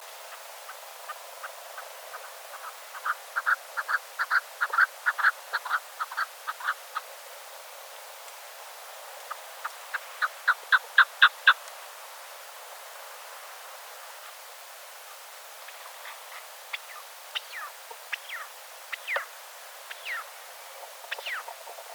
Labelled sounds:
Chukar Partridge (Alectoris chukar)
- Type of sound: alarm call, call, flight call
- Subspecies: cypriotes
- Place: Tochni, Larnaka, Cyprus
- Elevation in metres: 100
- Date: 2016-07-25 08:00
- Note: in beginning two different series of typical calls, in the end a series of flight calls or alarm calls given in flight, same call as in XC171571, pause before flight calls shortened